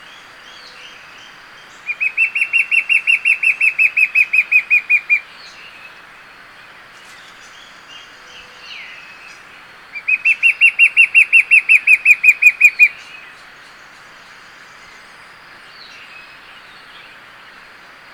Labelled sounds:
Western Fire-eye (Pyriglena maura)
- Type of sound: song
- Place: Cock-of-the-Rock Lodge, San Pedro, Pilcopata Road, Dpto. Cusco, Peru
- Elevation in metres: 1400
- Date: 2012-10-21 05:15